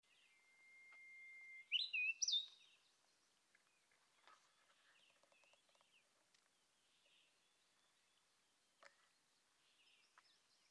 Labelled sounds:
Brown-flanked Bush Warbler (Horornis fortipes)
- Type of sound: song
- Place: 木鱼, Hubei Province Shen Nongjia NR, China
- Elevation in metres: 1400
- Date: 2023-05-12 06:43